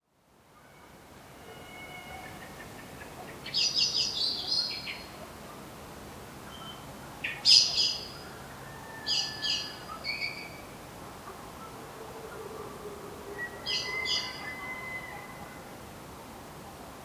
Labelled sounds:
Common Blackbird (Turdus merula)
- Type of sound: alarm call
- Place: Urbanização Mato Santo Espírito, Tavira, Faro, Portugal
- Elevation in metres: 30
- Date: 2020-10-16 05:42